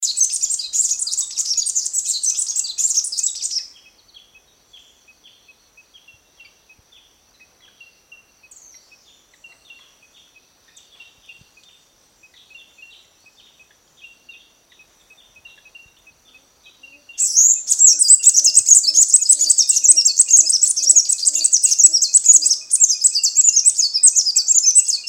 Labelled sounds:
Newton's Sunbird (Anabathmis newtonii)
- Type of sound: song
- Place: Bom Successo, Sao Tome
- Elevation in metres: 1200
- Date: 2016-07-31 06:14
- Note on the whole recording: A flock of four birds, foraging in dense undergrowth (no adult males seen)